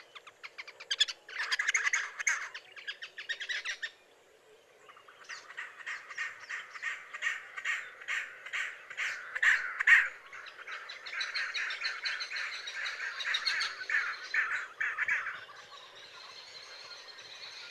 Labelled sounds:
Brown Babbler (Turdoides plebejus)